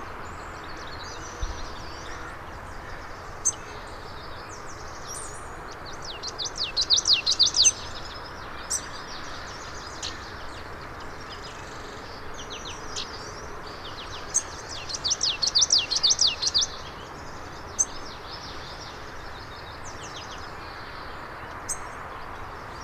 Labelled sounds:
Brown-headed Cowbird (Molothrus ater)
- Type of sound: call